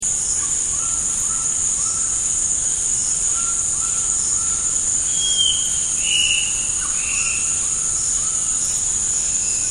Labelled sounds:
Black-spotted Bare-eye (Phlegopsis nigromaculata)
- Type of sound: song
- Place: Peru Sachavacayoc Lodge, Tambopata, Peru
- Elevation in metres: 270
- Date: 2003-10-02 16:30